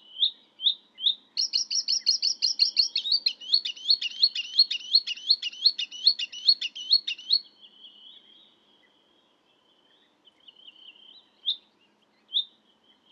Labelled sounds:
Bluethroat (Luscinia svecica)
- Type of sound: song